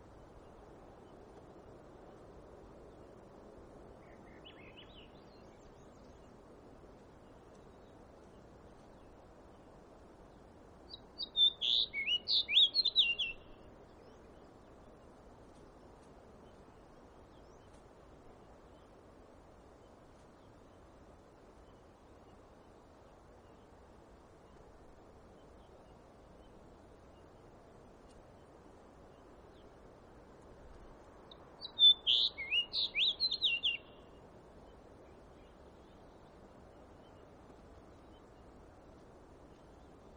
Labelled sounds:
Red Fox Sparrow (Passerella iliaca)
- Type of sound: song